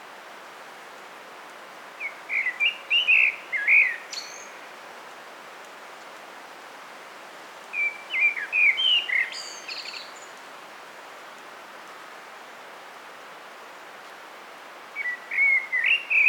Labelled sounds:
Common Blackbird (Turdus merula)
- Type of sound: song